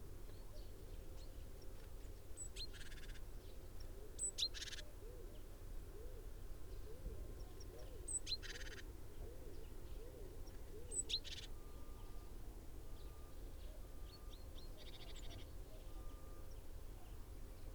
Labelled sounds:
Great Tit (Parus major)
- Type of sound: call